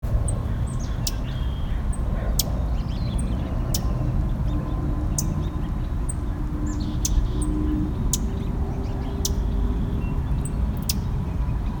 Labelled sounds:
Sooty Fox Sparrow (Passerella unalaschcensis)
- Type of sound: call, song
- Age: adult
- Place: Montlake Fill, Seattle, Washington, United States
- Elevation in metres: 10
- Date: 2020-02-02 09:27
- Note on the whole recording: Recorded with Voice Record Pro on iPhone 7. Normalized to -3 dB and otherwise not modified. Same birds as in XC524274. Two Fox Sparrows were foraging in the underbrush and both were singing, but I don't know whether recording is of one or both birds